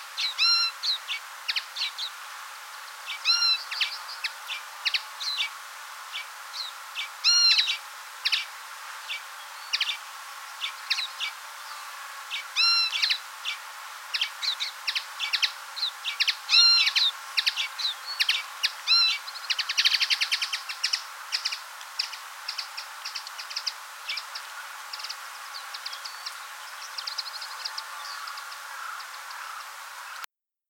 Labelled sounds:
Common Linnet (Linaria cannabina)